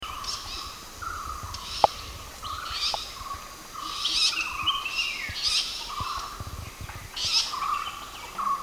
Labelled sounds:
Blue-winged Parakeet (Psittacula columboides)
- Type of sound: call
- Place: Top Slip, Indira Gandhi National Park, Coimbatore, Tamil Nadu, India
- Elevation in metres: 751
- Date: 2010-01-19